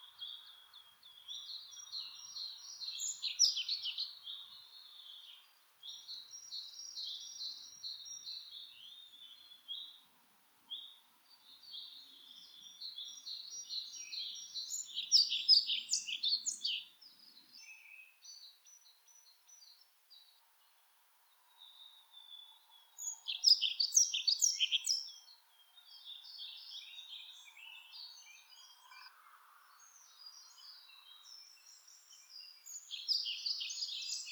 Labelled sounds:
European Pied Flycatcher (Ficedula hypoleuca)
- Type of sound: song